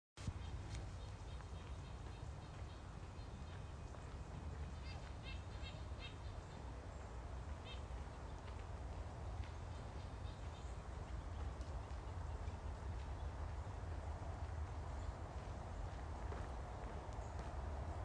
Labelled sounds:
Red-breasted Nuthatch (Sitta canadensis)
- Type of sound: call
- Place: South Coast Botanic Garden, Los Angeles, California, United States
- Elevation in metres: 650
- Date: 2023-09-18 08:30
- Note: Bird seen foraging on pine tree trunk. Possibly 2-3 birds present. Calling frequently yank-yank-yank